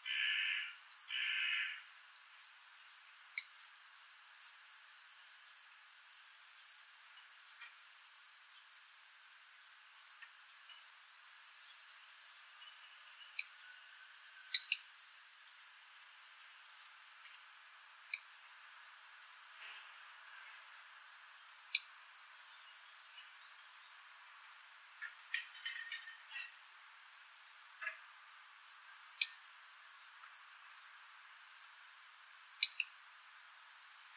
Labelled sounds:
Black Redstart (Phoenicurus ochruros)